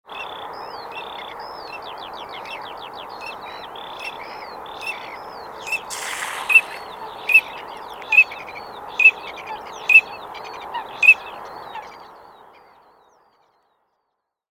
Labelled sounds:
Eurasian Teal (Anas crecca)
- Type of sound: song
- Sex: male
- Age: adult
- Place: powiat grodziski, Mazowieckie, Poland
- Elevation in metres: 110
- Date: 2021-04-05 07:00